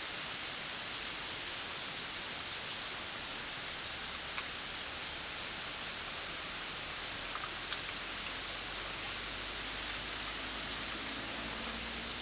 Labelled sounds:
European Serin (Serinus serinus)
- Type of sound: song